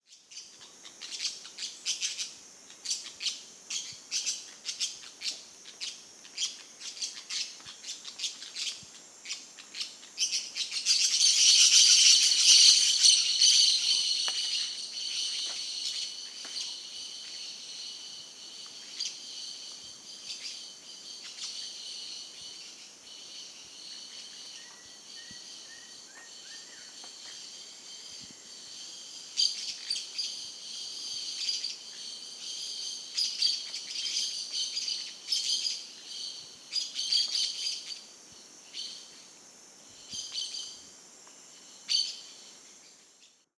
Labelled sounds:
Golden-winged Parakeet (Brotogeris chrysoptera)
- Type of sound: call, flight call
- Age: adult
- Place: Porto Alegre camp -- Biological Dynamics of Forest Fragments Project, Brazil
- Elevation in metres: 130
- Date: 2018-07-18 08:10